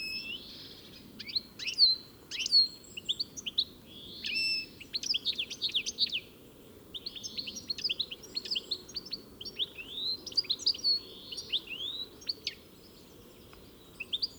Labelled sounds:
European Goldfinch (Carduelis carduelis)
- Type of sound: song